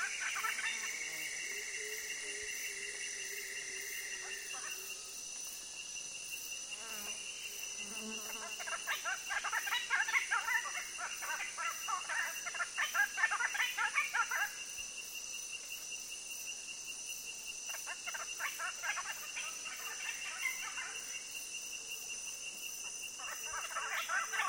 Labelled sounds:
Swamp Palm Bulbul (Thescelocichla leucopleura)
- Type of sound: song